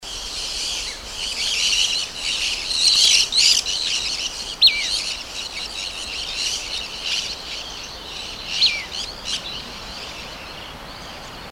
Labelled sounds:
Green-cheeked Parakeet (Pyrrhura molinae)
- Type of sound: call
- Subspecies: australis
- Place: Salta: Aguas Calientes, Reserva Nacional Pizarro, Argentina
- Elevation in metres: 550
- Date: 2019-10-19 08:40
- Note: Group of five in flight